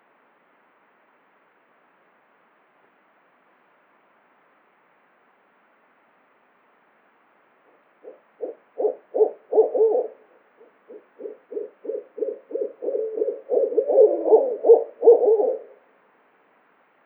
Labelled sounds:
Barred Owl (Strix varia)
- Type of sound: song